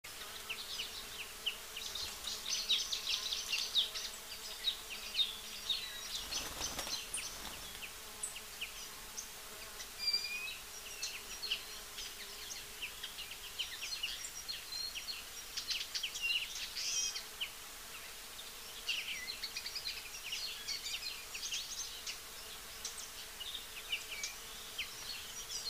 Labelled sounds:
Common Linnet (Linaria cannabina)
- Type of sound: call, flight call, song
- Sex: female, male
- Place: arroyo algarbe, hinojos, huelva, andalucía, Spain
- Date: 2016-01-26
- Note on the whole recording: Parte 1 de 6. Songscape de pardillo. Este audio está tomado a lo largo de la tarde cuando estos sociables pájaros van a las espesas orillas de un pequeño arroyo con algo de agua a beber, bañarse, socializar y descansar. Las orillas están jalonadas de algunos grupos de álamos y de espesas zarzas tupidas. En klos alrededores un olivar adehesado y un campo de trigo